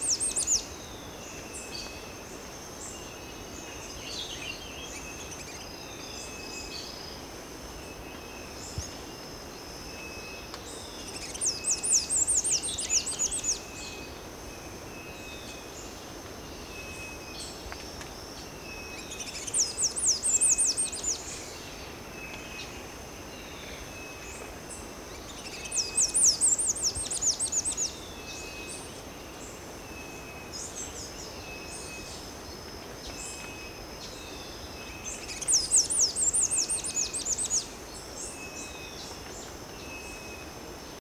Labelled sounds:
Bananaquit (Coereba flaveola)